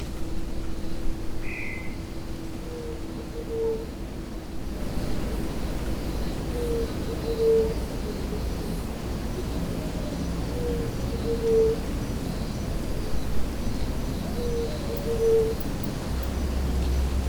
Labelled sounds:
Yungas Dove (Leptotila megalura)
- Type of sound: song
- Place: Coroico, La Paz, BO, Bolivia
- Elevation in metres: 1800
- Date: 2005-11-19 16:30
- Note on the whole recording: track T449. Habitat: Garden (pine tree). Weather: Clear, cool. Perch height: 8m. Distance to observer: 12m. Id-ed by: Voice. Sex of main vocalizer: ?. Number vocalizing: 1